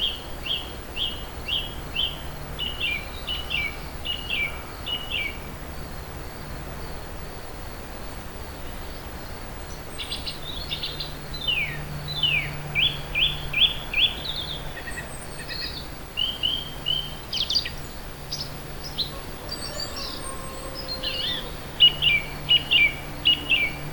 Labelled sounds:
Song Thrush (Turdus philomelos)
- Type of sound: dawn song